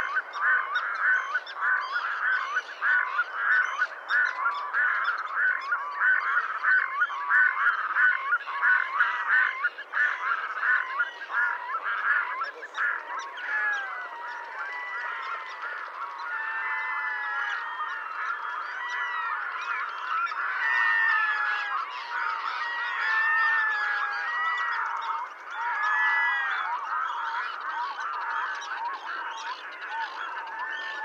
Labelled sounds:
Red-throated Loon (Gavia stellata)